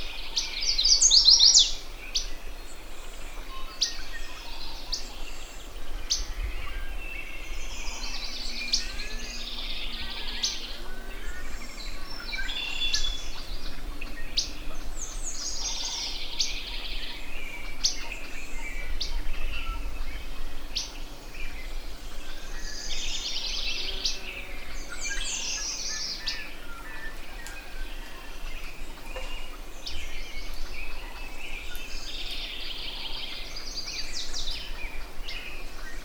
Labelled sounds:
Least Flycatcher (Empidonax minimus)
- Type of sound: call